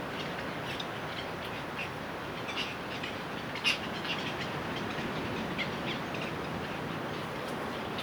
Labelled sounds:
White-tailed Tropicbird (Phaethon lepturus)
- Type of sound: flight call
- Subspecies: lepturus
- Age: adult
- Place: Cousin Island Special Reserve, Seychelles
- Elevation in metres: 20
- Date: 2022-03-08 13:00